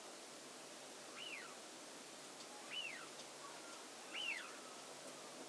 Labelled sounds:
Eurasian Wigeon (Mareca penelope)
- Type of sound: flight call, nocturnal flight call
- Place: Knott End-on-Sea, Fylde, Lancashire, England, United Kingdom
- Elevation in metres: 0
- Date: 2018-10-15 01:03